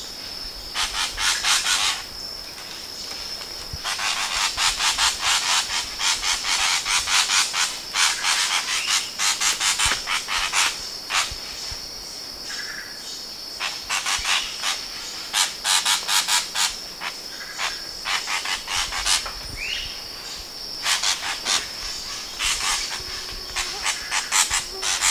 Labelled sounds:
Red-throated Ant Tanager (Habia fuscicauda)
- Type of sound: call